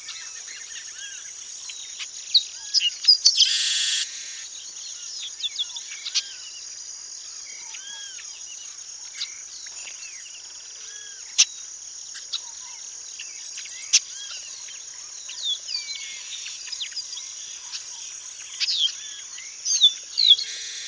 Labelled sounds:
Chestnut-capped Blackbird (Chrysomus ruficapillus)